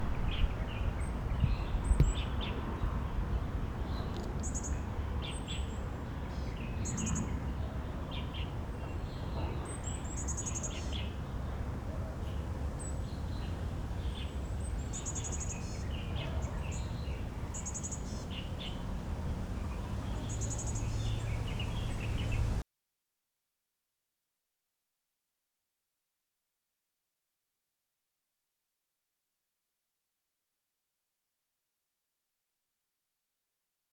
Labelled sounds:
Chestnut-bellied Tit (Sittiparus castaneoventris)
- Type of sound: song
- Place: Shihmen Reservoir, Taoyuan City, Taiwan
- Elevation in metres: 150
- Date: 2018-02-23 11:35